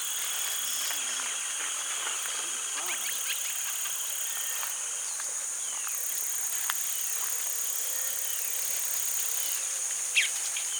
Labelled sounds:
Black-billed Seed Finch (Sporophila atrirostris)
- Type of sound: call